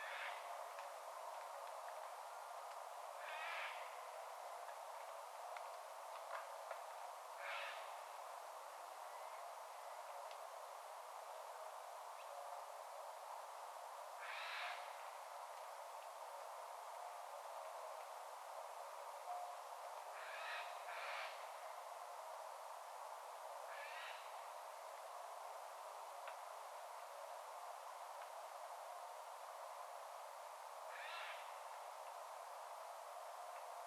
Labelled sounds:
Eurasian Jay (Garrulus glandarius)